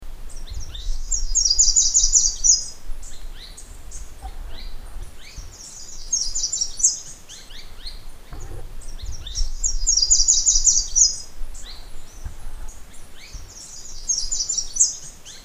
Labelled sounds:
Slate-throated Whitestart (Myioborus miniatus)
- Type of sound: song
- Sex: male
- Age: adult
- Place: Mindo, Pichincha, Ecuador
- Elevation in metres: 2050
- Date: 2020-03-27 07:00